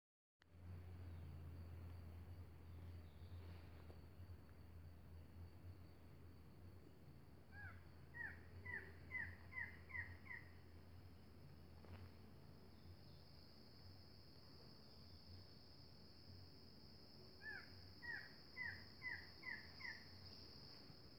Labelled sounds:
Uniform Antshrike (Thamnophilus unicolor)
- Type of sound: song
- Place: Falán, Tolima, Colombia
- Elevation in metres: 1600
- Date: 2016-07-27 09:00